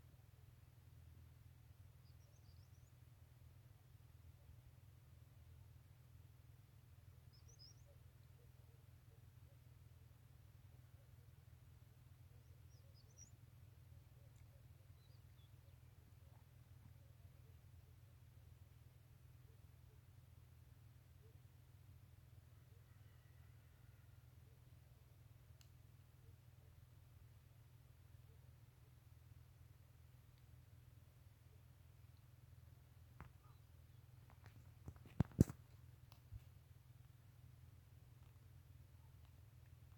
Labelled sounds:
Horned Lark (Eremophila alpestris)